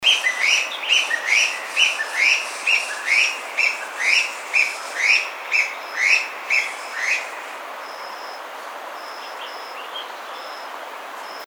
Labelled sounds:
Chinese Bamboo Partridge (Bambusicola thoracicus)
- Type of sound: song
- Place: Shangrao, Jiangxi, China
- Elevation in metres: 70
- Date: 2014-05-14 07:47
- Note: Unfortunately the very beginning of the song series is missing